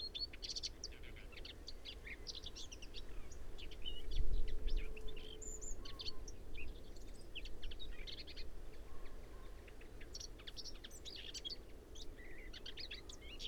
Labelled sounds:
Common Whitethroat (Curruca communis)
- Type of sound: song